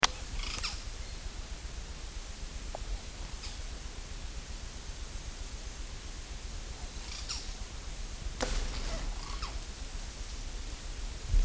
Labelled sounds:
Black-bellied Cuckoo (Piaya melanogaster)
- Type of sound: call
- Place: Cristalino Jungle Lodge, MT, Brazil
- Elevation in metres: 240
- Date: 2004-05-13
- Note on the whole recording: Previously published on AVoCet as AV10167. Certainty: 100%. ID determined by: not specifically indicated; recordist normally sees birds recorded and indicates if any question; similar to XC cuts. GPS: Google Earth. could be song